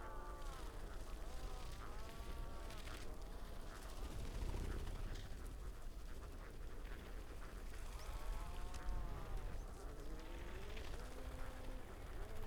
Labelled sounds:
Atlantic Puffin (Fratercula arctica)
- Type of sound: call